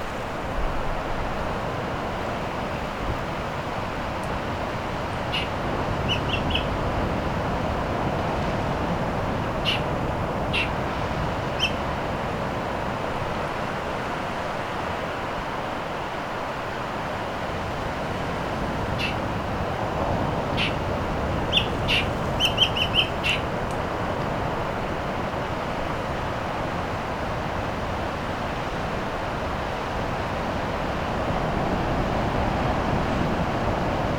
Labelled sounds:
Cook Reed Warbler (Acrocephalus kerearako)
- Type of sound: song